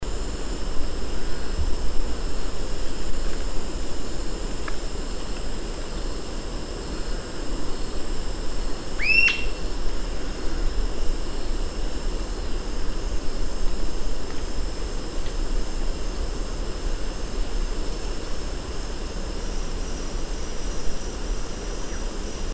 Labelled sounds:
Bluish-fronted Jacamar (Galbula cyanescens)
- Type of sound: call
- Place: Villa Carmen Research Station, Peru
- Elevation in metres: 500
- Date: 2018-05-25 10:47